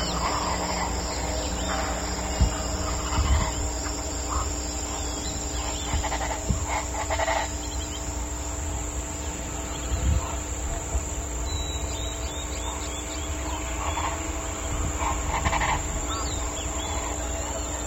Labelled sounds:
Colombian Chachalaca (Ortalis columbiana)
- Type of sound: song